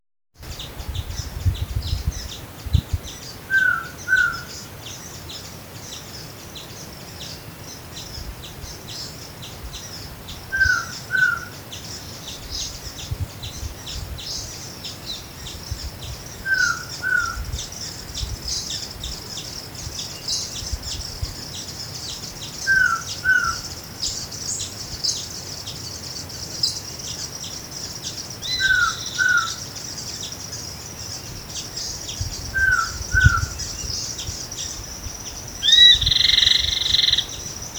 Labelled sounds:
East Brazilian Pygmy Owl (Glaucidium minutissimum)
- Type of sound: song
- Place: Tapiraí, São Paulo, Brazil
- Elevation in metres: 750
- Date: 2023-11-08 10:00